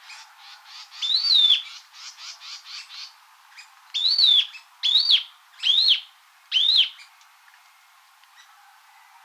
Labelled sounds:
Stripe-backed Antbird (Myrmorchilus strigilatus)
- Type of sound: call
- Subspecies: strigilatus
- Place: Boa Nova, BA - dry forest, Brazil
- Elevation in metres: 650
- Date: 2004-09-15 00:00